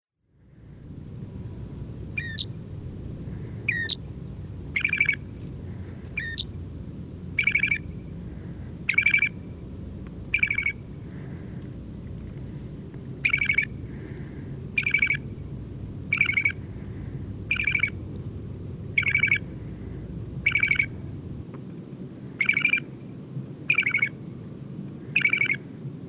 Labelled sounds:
Loggerhead Shrike (Lanius ludovicianus)
- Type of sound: song
- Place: Puerto Penasco, Sonora, Mexico
- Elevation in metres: 5
- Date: 1999-10-19
- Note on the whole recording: bird was 200 feet distant